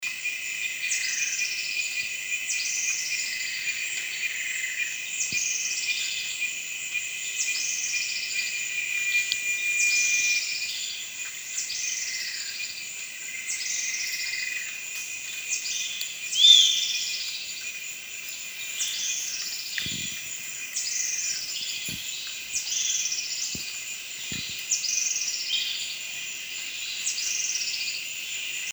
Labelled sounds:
Guianan Gnatcatcher (Polioptila guianensis)
- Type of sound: song
- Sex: male
- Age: adult
- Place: Presidente Figueiredo, Amazonas, Brazil
- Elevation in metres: 80
- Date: 2022-08-28 07:30